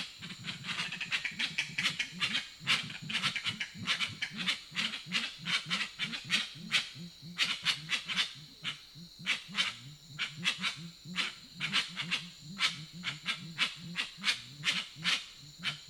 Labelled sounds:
Grey-winged Trumpeter (Psophia crepitans)